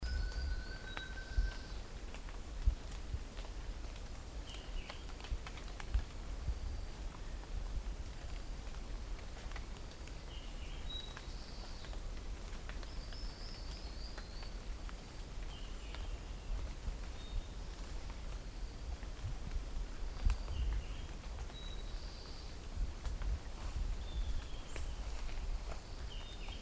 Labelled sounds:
Ochre-rumped Antbird (Drymophila ochropyga)
- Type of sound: song
- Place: Parque Nacional Itatiaia (Hotel Simon), Rio de Janeiro, Brazil
- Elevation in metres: 1080
- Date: 2004-02-23